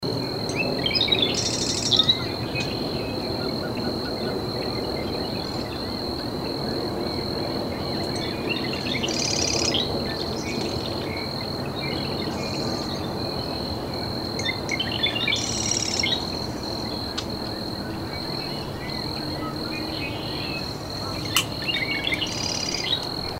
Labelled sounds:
Marsh Wren (Cistothorus palustris)
- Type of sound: song
- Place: United States Robert K. Rees State Park, New Port Richey, Pasco, Florida, United States
- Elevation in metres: 0
- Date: 2013-04-03 08:00